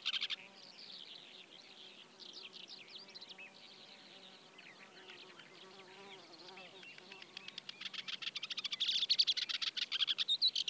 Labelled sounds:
Sykes's Warbler (Iduna rama)
- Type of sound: song